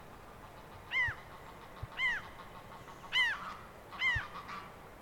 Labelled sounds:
Common Gull (Larus canus)
- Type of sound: call
- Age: adult
- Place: Kinloch, Isle of Rum, Scotland, United Kingdom
- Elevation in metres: 10
- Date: 2021-04-04 10:05